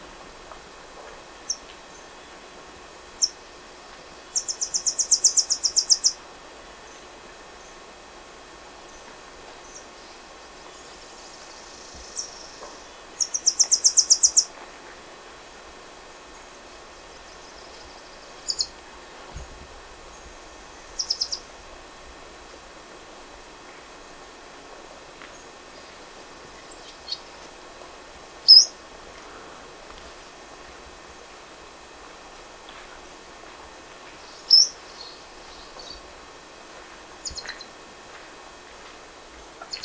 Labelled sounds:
Sichuan Leaf Warbler (Phylloscopus forresti)
- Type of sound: call, song
- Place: Mengbi Shan, Maerkang-Balangshan highway, Sichuan, China
- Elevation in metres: 4100
- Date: 2015-06-04 15:30